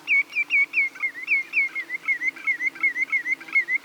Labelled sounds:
Common Greenshank (Tringa nebularia)
- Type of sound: call
- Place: Gorod Yakutsk, Sakha (Yakutiya) Republits, Russian Federation
- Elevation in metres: 160
- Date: 2017-07-02 14:30